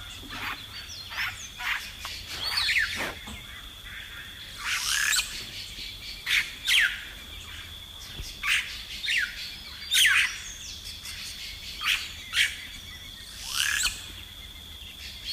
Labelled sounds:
Red-rumped Cacique (Cacicus haemorrhous)
- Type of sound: call